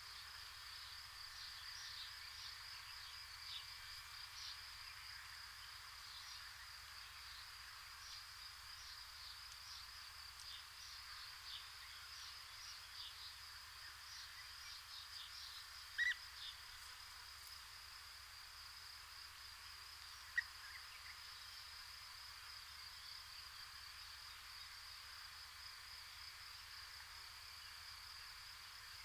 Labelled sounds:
European Bee-eater (Merops apiaster)
- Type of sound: call